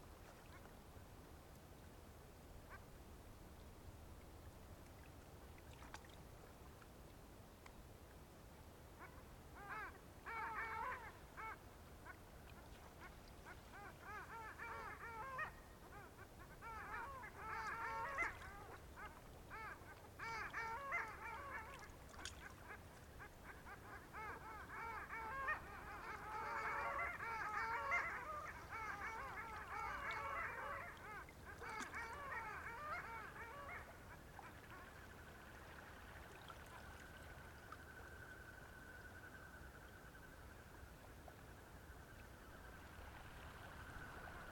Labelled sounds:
Long-tailed Duck (Clangula hyemalis)